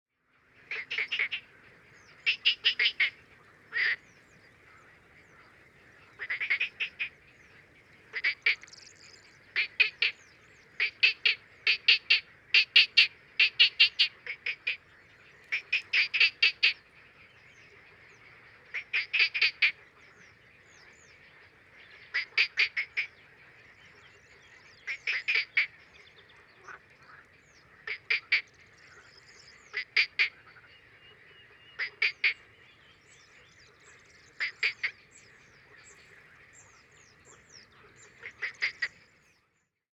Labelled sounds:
Marsh Frog (Pelophylax ridibundus)
- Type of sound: advertisement call
- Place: Saint-Froult, Charente-Maritime, Nouvelle-Aquitaine, France
- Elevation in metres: 0
- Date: 2024-04-06 14:30